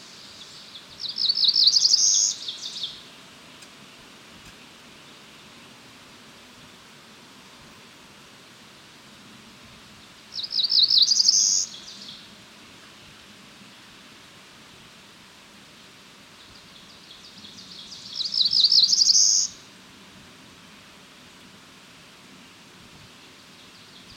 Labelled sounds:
Cerulean Warbler (Setophaga cerulea)
- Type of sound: song